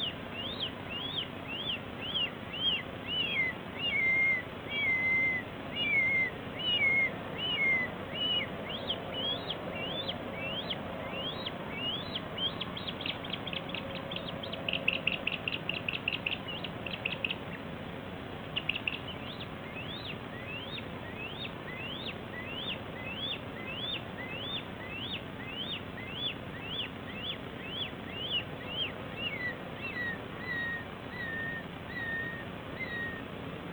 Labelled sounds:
Crested Honey Buzzard (Pernis ptilorhynchus)